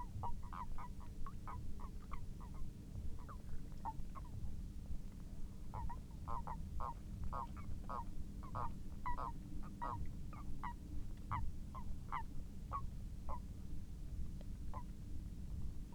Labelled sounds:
Common Toad (Bufo bufo)
- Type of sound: advertisement call